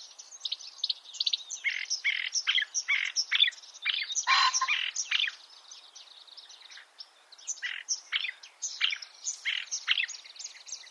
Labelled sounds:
Marsh Warbler (Acrocephalus palustris)
- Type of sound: song